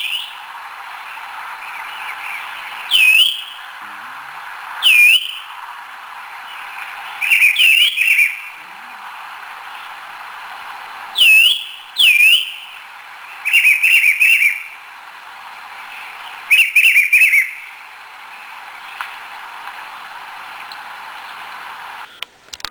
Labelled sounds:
Rufous-browed Peppershrike (Cyclarhis gujanensis)